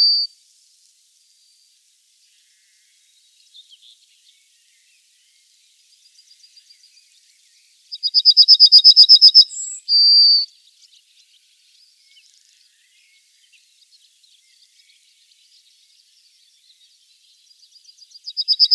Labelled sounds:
Yellowhammer (Emberiza citrinella)
- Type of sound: song